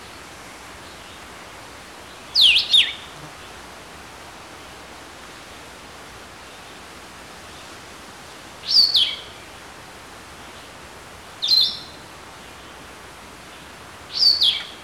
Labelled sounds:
Blue-headed Vireo (Vireo solitarius)
- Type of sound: song